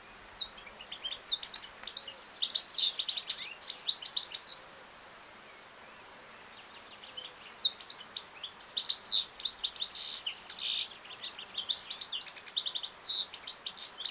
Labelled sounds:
European Goldfinch (Carduelis carduelis)